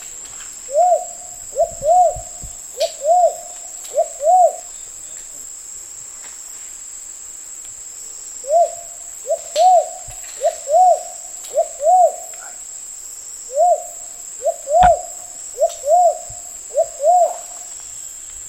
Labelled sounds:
Great Cuckoo-Dove (Reinwardtoena reinwardti)
- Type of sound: song
- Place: Weda, Central Halmahera, North Maluku, Indonesia
- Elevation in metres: 80
- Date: 2015-10-01 09:30